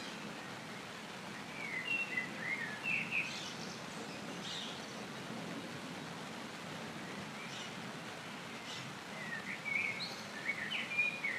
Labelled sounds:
Common Blackbird (Turdus merula)
- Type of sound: song